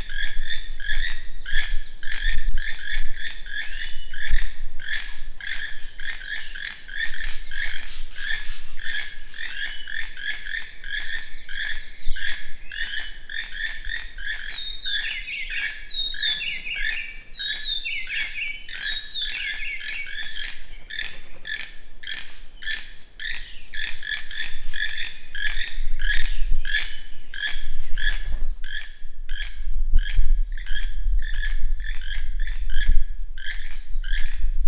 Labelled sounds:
Keel-billed Toucan (Ramphastos sulfuratus)
- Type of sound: song